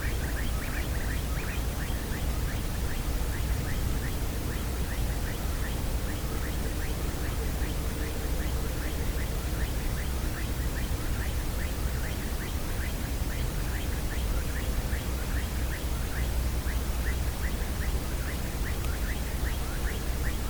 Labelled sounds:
Stone Partridge (Ptilopachus petrosus)
- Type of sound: song